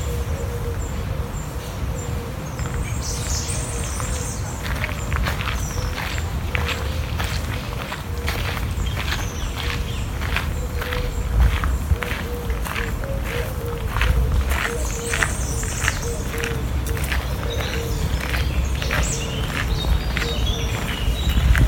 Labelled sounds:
European Serin (Serinus serinus)
- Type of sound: call